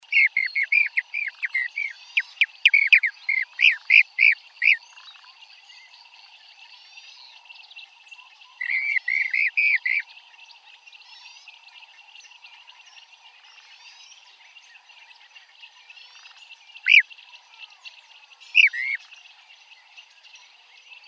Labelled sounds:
Blue-cheeked Bee-eater (Merops persicus)
- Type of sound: song
- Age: adult
- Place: Bela-Bela Local Municipality (near Kgomo-Kgomo), Bosveld, Limpopo, South Africa
- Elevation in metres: 1000
- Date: 2020-12-12 09:00